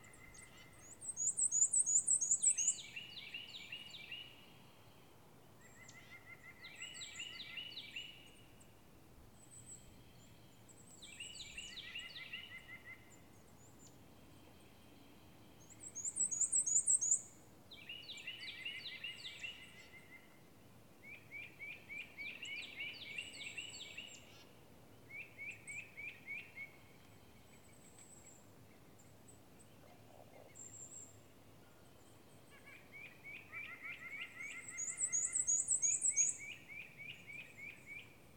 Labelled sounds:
Black-and-white Warbler (Mniotilta varia)
- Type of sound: song